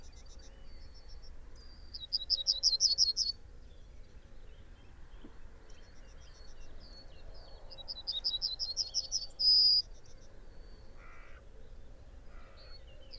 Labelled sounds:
Yellowhammer (Emberiza citrinella)
- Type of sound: song
- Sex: male
- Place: Ryedale District (near Helperthorpe), North Yorkshire, England, United Kingdom
- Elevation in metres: 90
- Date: 2015-03-17 06:30